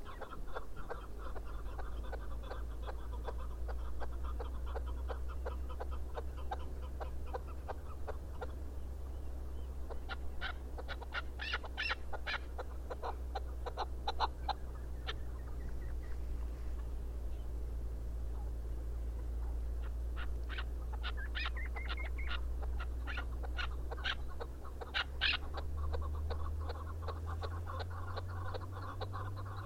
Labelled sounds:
Chukar Partridge (Alectoris chukar)